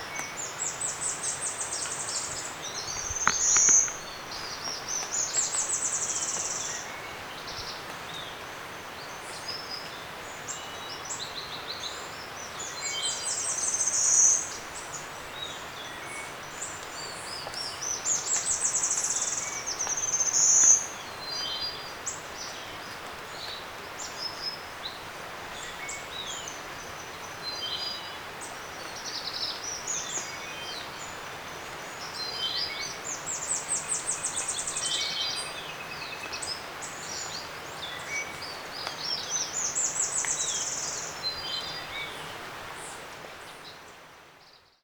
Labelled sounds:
Rufous-rumped Antwren (Euchrepomis callinota)
- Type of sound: song